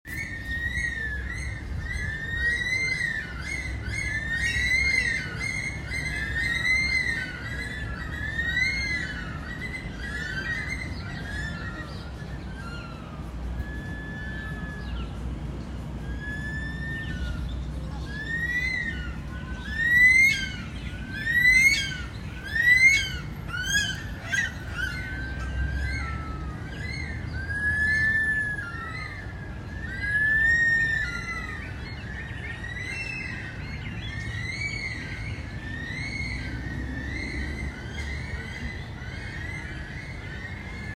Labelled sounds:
Bush Stone-curlew (Burhinus grallarius)
- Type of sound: song
- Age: adult
- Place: Fogarty Park (near Cairns City), Cairns Regional, Queensland, Australia
- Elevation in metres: 0
- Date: 2022-09-17 16:00
- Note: A large flock of around 30 birds resting and calling in a city park